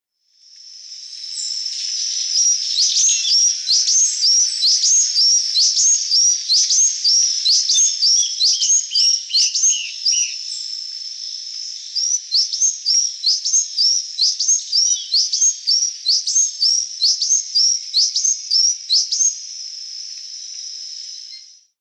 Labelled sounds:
Buff-tailed Sicklebill (Eutoxeres condamini)
- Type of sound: song
- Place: Gareno Lodge, Napo, Ecuador
- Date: 2006-02-17 07:00
- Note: ID certainty 95%. (Archiv. tape 192 side B track 13 seq. A)